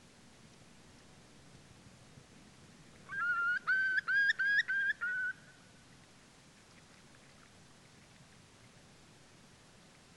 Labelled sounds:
Eurasian Curlew (Numenius arquata)
- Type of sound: song
- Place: Barleycove, County Cork, Ireland
- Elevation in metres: 0
- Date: 2022-07-25 02:00